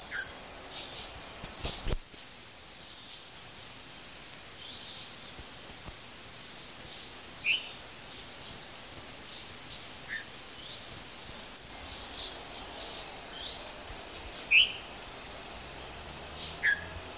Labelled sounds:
Fawn-breasted Tanager (Pipraeidea melanonota)
- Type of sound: song
- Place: Piñas, El Oro, Ecuador
- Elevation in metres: 850
- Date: 1993-12-22
- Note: ID certainty 100%. (Archiv. tape 23 side A track 54 seq. A)